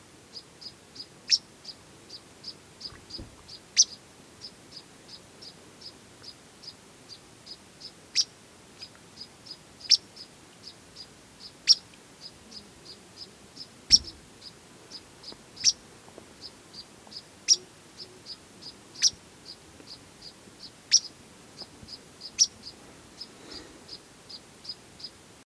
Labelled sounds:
Fire-tailed Sunbird (Aethopyga ignicauda)
- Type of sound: call